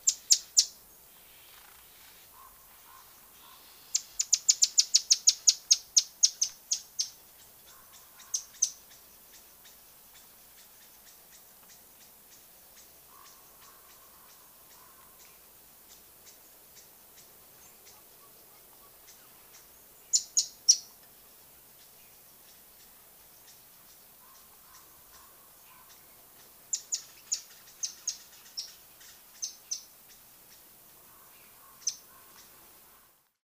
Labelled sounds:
Verdin (Auriparus flaviceps)
- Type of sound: call